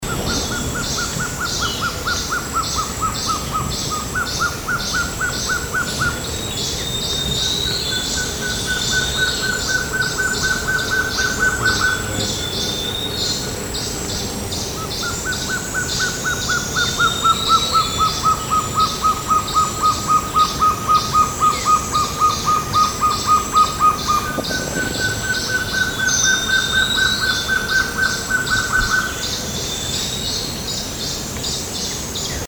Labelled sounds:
Gartered Trogon (Trogon caligatus)
- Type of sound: duet
- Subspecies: concinnus
- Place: Manabí: Reserva Lalo Loor, stream, Ecuador
- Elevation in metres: 75
- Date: 2023-10-23 09:51